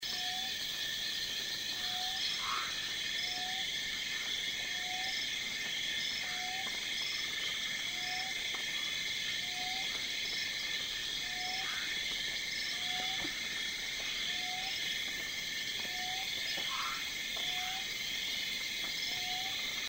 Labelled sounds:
Red-chested Flufftail (Sarothrura rufa)
- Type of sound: call
- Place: Ivindo, Ogooue-Ivindo, Gabon
- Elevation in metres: 550
- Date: 2018-09-29 23:00
- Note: Short excerpt from an unattended overnight recording at Langoue Bai, Ivindo NP, Gabon